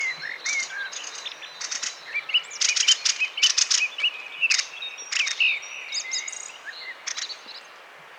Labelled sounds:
Mistle Thrush (Turdus viscivorus)
- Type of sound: alarm call, call, flight call
- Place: Vulvoz, Jura, Bourgogne-Franche-Comté, France
- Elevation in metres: 600
- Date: 2021-02-28 18:30